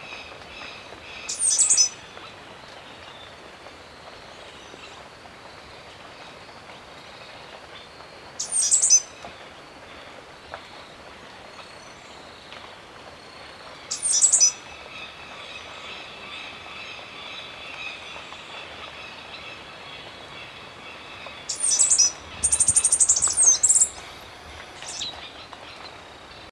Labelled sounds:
Sooty Grassquit (Asemospiza fuliginosa)
- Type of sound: song